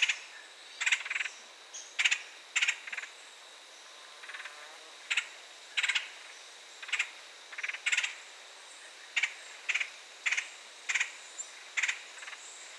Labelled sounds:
Red-headed Woodpecker (Melanerpes erythrocephalus)
- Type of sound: call